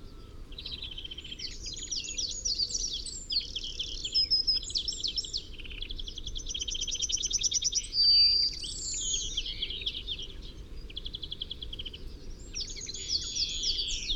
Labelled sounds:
Yellowhammer (Emberiza citrinella)
- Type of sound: song